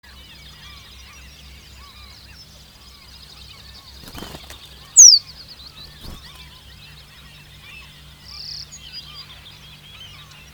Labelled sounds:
Common Reed Bunting (Emberiza schoeniclus)
- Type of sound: call
- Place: Zapolyarnyy rayon, Nenetskiy, Russian Federation
- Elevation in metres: 0
- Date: 2017-06-22 23:00